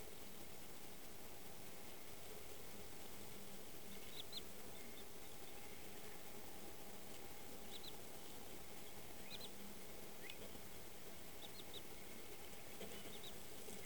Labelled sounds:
Wood Sandpiper (Tringa glareola)
- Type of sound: call, flight call
- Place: Tacumshin Lake (East End), County Wexford, Ireland
- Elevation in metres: 0
- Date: 2023-08-24 21:30